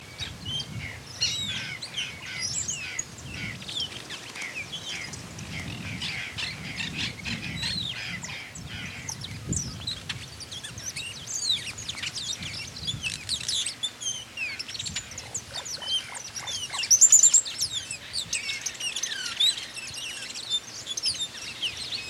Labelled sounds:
Shiny Cowbird (Molothrus bonariensis)
- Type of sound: ID certainty 100%. (Archiv. tape 378 side A track 33 seq. B)